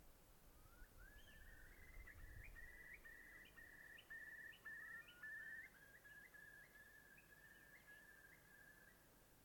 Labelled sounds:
Eurasian Curlew (Numenius arquata)
- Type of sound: call, song
- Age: adult
- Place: Isle of Rum, Scotland, United Kingdom
- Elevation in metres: 10
- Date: 2021-03-17 05:00